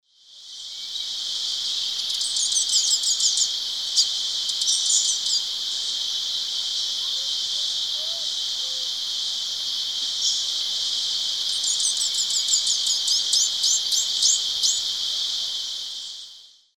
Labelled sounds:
Orange-eared Tanager (Chlorochrysa calliparaea)
- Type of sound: call, calls
- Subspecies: bourcieri
- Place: Napo: lower Cordillera de los Huacamayos, Ecuador
- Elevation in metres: 1350